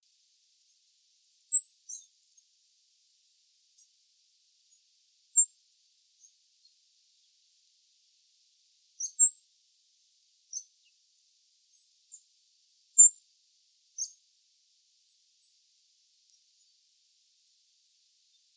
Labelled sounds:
Cochabamba Mountain Finch (Poospiza garleppi)
- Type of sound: call
- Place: Quillacollo, Cochabamba, Bolivia
- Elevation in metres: 3700
- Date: 2015-05-07 08:30